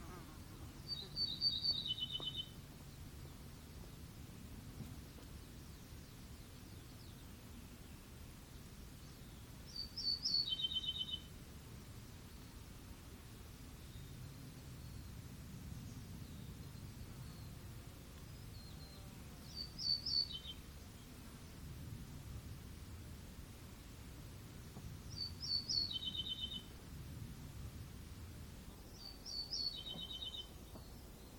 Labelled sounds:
Ortolan Bunting (Emberiza hortulana)
- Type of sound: song
- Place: Altmarkkreis Salzwedel (near Gardelegen), Sachsen-Anhalt, Germany
- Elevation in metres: 60
- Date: 2021-06-05 11:30